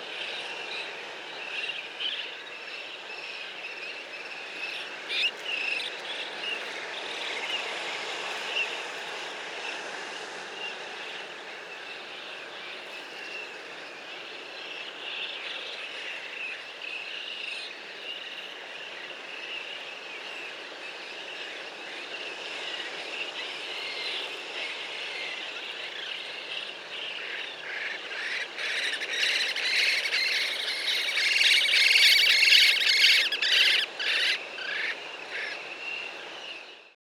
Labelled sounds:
Cassin's Auklet (Ptychoramphus aleuticus)
- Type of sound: song